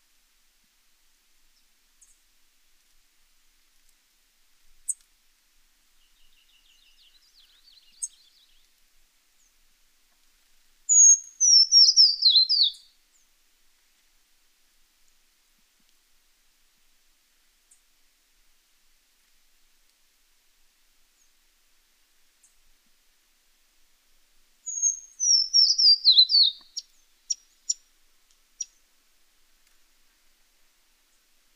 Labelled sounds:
Brown Creeper (Certhia americana)
- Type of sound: song